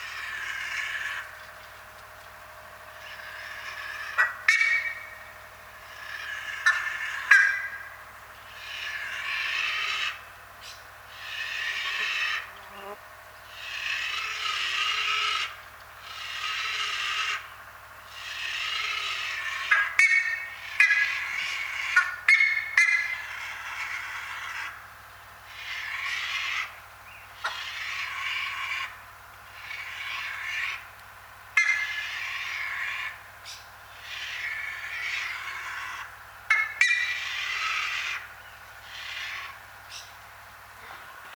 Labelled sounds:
Black-faced Ibis (Theristicus melanopis)